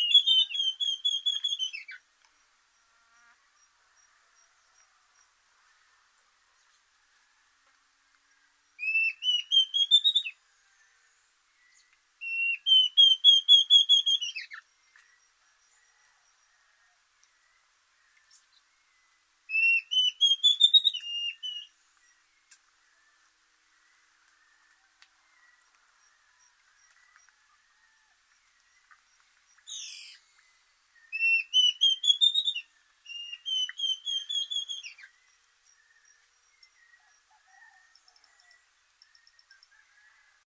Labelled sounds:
Northern Chestnut-tailed Antbird (Sciaphylax castanea)
- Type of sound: song